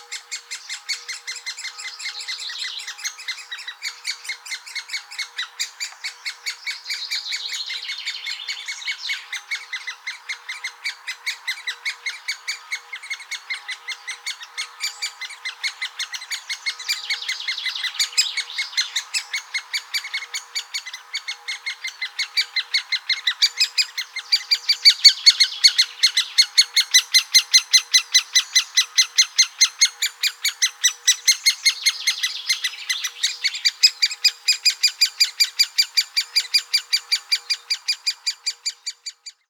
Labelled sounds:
Great Spotted Woodpecker (Dendrocopos major)
- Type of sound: begging call